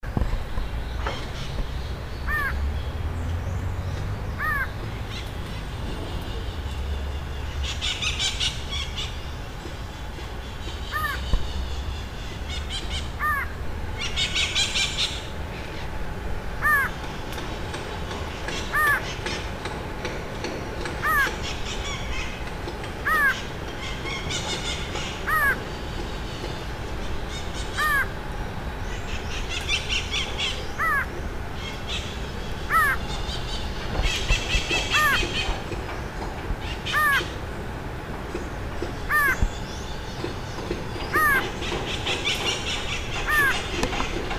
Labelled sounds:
Variable Antshrike (Thamnophilus caerulescens)
- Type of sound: call
- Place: Universidade Federal de Juiz de Fora, MG, Brazil
- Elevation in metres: 900
- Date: 2012-11-14 07:15
- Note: Very small, isolated by buildings tract of dense vegetation with scattered low trees